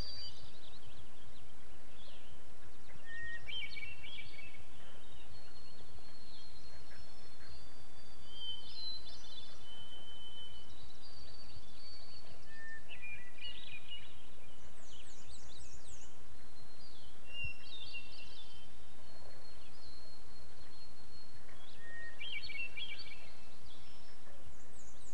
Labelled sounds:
Hermit Thrush (Catharus guttatus)
- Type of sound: song